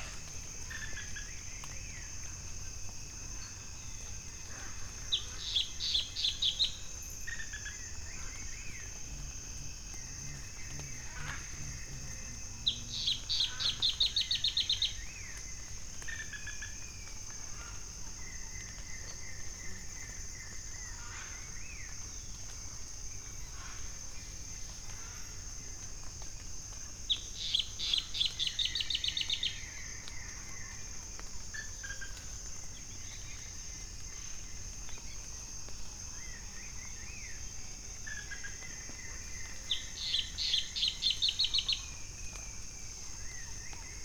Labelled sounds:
Striated Antbird (Drymophila devillei)
- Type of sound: song